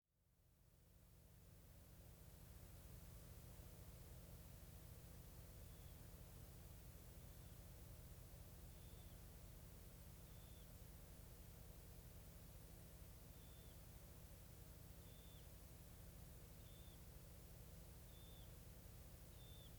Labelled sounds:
Dunlin (Calidris alpina)
- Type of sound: nocturnal flight call
- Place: Rùm, Highland Council, Scotland, United Kingdom
- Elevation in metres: 10
- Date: 2021-09-03 22:54